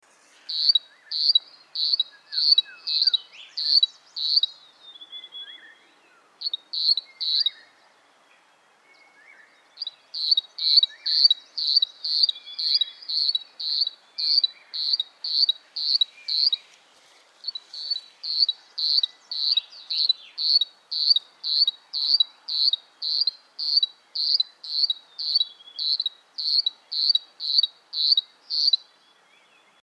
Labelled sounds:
Russet Bush Warbler (Locustella mandelli)
- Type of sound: song
- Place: road to Dochula, Thimphu, Bhutan
- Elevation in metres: 2700
- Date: 2023-05-05 11:00